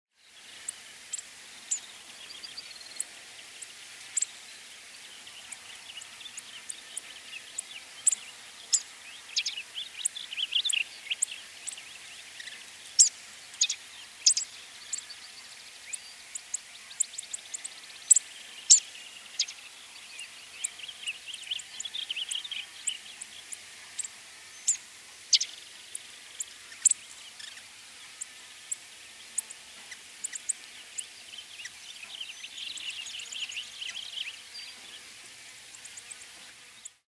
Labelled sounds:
Botteri's Sparrow (Peucaea botterii)
- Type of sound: call, song
- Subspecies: arizonae
- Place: Box Canyon Rd, near Madera Canyon, Arizona, United States
- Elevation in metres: 1300
- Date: 2012-08-07 06:16